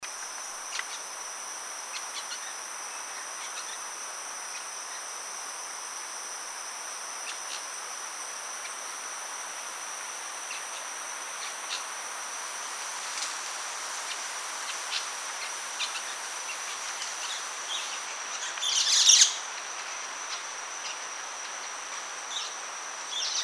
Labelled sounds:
Kolombangara Monarch (Symposiachrus browni)
- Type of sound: song
- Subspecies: browni
- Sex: male
- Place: Kolombangara, Hambere-Camp Prof route 450-600m, New Georgia Group, Western Province, Solomon Islands
- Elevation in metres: 450
- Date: 2015-09-05 11:18